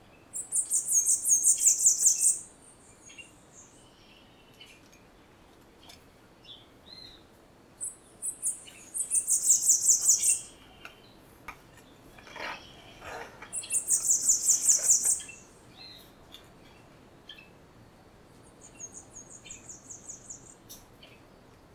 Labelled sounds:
Bananaquit (Coereba flaveola)
- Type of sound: song
- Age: adult
- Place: São Sebastião, Praia da Juréia São Paulo-SP Brasil, Brazil
- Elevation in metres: 10
- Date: 2022-09-26 7:18
- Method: in the hand